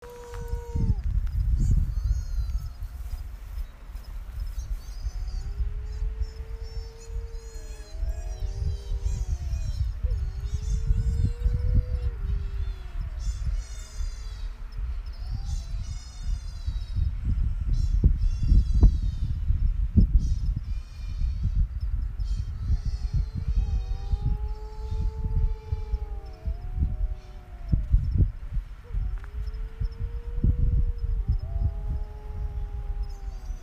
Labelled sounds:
Wedge-tailed Shearwater (Ardenna pacifica)
- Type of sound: call
- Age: adult
- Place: Lagoon Beach, Lord Howe Island (north end), Lord Howe Island, New South Wales, Australia
- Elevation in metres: 10
- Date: 2017-10-04 21:00
- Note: Observed incoming Wedge-tailed Shearwaters, many of which attended to burrows beneath the palms and others settled in the open and on the road. Highly vocal once near the burrows and underground. Silent when in flight over the forest